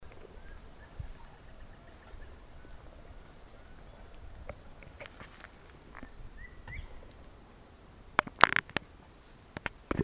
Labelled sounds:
Spot-bellied Bobwhite (Colinus leucopogon)
- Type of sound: call
- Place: Francisco Morazán, Honduras
- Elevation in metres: 1100
- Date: 2015-10-25 10:30